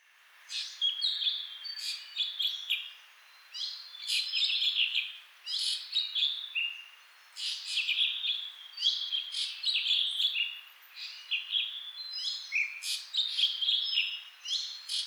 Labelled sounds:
Ashy Drongo (Dicrurus leucophaeus)
- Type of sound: song
- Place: Nam Kat Yorla Pa (waterfall road), Oudomxay, Laos
- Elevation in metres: 800
- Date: 2021-03-08 07:00